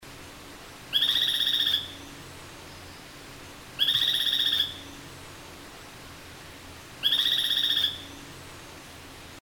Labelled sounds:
Spillmann's Tapaculo (Scytalopus spillmanni)
- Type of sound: song
- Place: Entrada 1er Túnel Km 35 Florencia - Caquetá., Colombia
- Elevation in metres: 1900
- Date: 2021-04-21 10:30